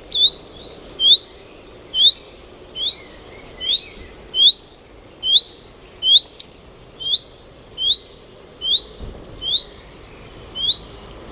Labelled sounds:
Common Redstart (Phoenicurus phoenicurus)
- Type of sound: alarm call